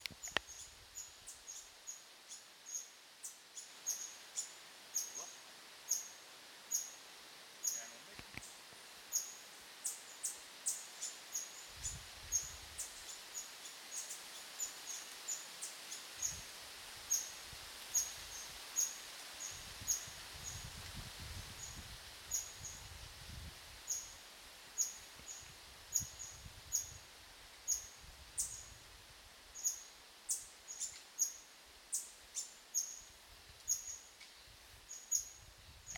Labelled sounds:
Violet Sabrewing (Campylopterus hemileucurus)
- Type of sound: song
- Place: Selvatura, Monteverde, Provincia de Guanacaste, Costa Rica
- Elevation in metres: 1600
- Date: 2019-02-15 13:26